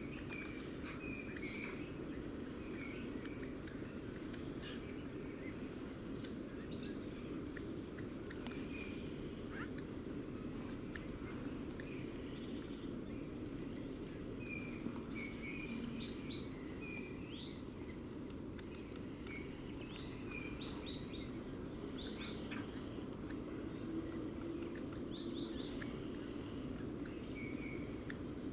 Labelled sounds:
Hawfinch (Coccothraustes coccothraustes)